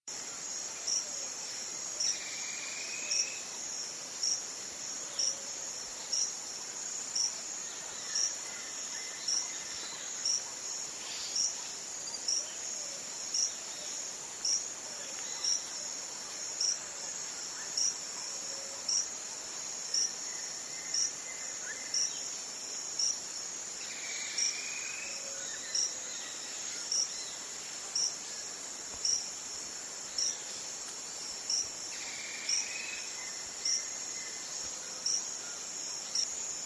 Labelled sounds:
Johannes's Tody-Tyrant (Hemitriccus iohannis)
- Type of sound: song
- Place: Vargas Guerra, Morona-Santiago, Ecuador
- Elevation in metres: 200
- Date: 2015-05-07 09:00
- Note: Second known population in Ecuador found here today! Three territories along a one kilometer strectch of road. This was the third. A large scrubby marshy area with a 30 m wide woodland between the marsh and the main road